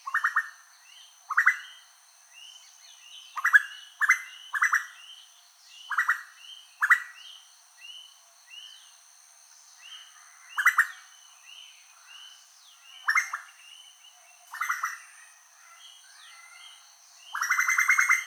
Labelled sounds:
Asian Koel (Eudynamys scolopaceus)